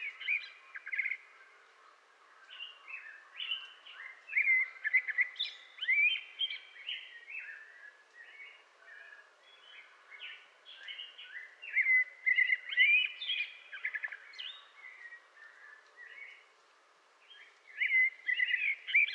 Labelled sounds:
Rufous-backed Thrush (Turdus rufopalliatus)
- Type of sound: song